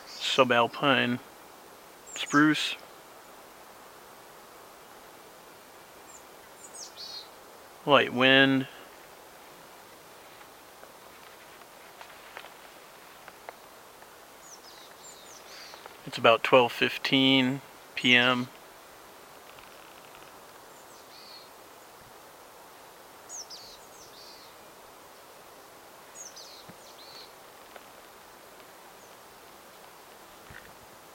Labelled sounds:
Boreal Chickadee (Poecile hudsonicus)
- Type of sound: call